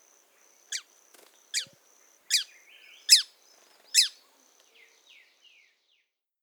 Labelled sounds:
Red-rumped Woodpecker (Veniliornis kirkii)
- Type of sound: call
- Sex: female
- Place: Mana Dulce, Cundinamarca, Colombia
- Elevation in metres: 380
- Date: 2020-04-12 07:30